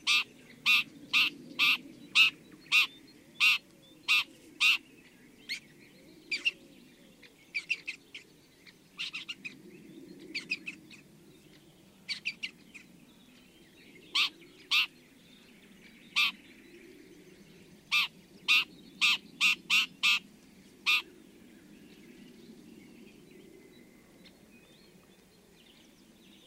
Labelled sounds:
Red-backed Shrike (Lanius collurio)